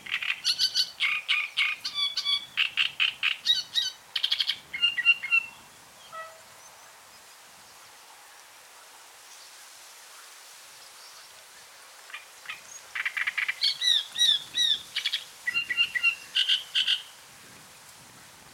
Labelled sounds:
Great Reed Warbler (Acrocephalus arundinaceus)
- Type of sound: song